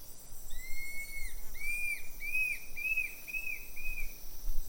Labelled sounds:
Tufted Antshrike (Mackenziaena severa)
- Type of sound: song
- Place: Fazenda Angelim, Ubatuba SP, Brazil
- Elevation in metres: 60
- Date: 2017-02-10 09:30